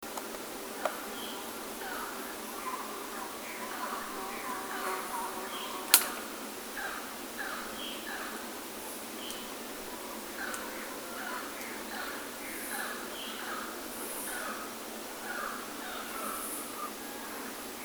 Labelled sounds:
Southern Mealy Amazon (Amazona farinosa)
- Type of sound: song
- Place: Purus River, Boca do Acre, State of Amazonas, Brazil
- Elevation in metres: 150
- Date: 2016-05-24 06:30
- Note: FCF01635 - Fonoteca Casa da Floresta